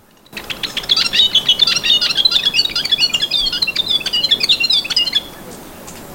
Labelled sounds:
Scarlet-bellied Mountain Tanager (Anisognathus igniventris)
- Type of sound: song
- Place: Colombia Cajamarca, Tolima, Colombia
- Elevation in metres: 3200
- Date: 2013-03-20 17:30